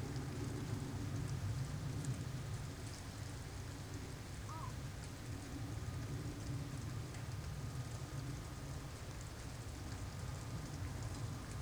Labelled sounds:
Eurasian Bittern (Botaurus stellaris)
- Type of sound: flight call, nocturnal flight call
- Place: Arrondissement de la Rochelle (near Saint-Xandre), Charente-Maritime, Nouvelle-Aquitaine, France
- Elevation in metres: 20
- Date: 2024-01-31 20:22